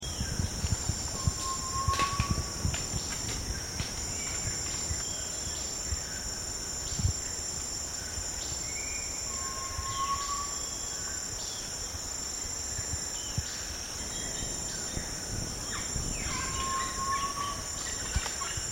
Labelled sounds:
Choco Tinamou (Crypturellus kerriae)
- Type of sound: call
- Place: Cerro Pirre trail, Darien Province, Panama
- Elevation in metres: 900
- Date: 2010-03-31 13:00